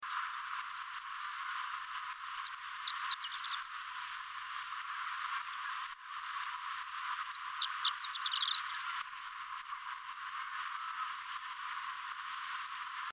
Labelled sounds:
Horned Lark (Eremophila alpestris)
- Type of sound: song
- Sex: male
- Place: Laramie, Albany, Wyoming, United States
- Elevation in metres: 2200
- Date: 2013-03-17 09:00